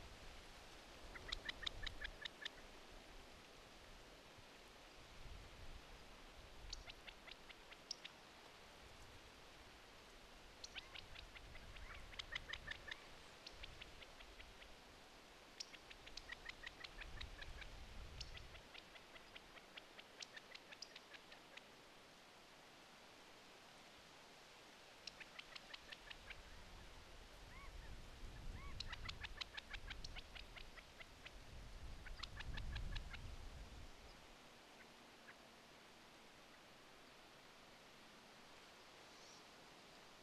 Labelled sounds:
California Quail (Callipepla californica)